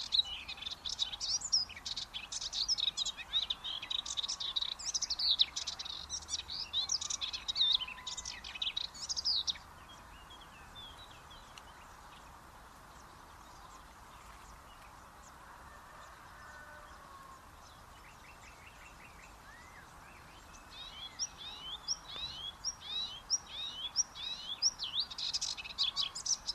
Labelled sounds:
Melodious Warbler (Hippolais polyglotta)
- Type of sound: song